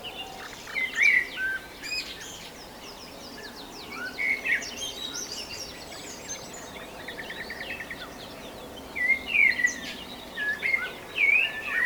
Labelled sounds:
Common Blackbird (Turdus merula)
- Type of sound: song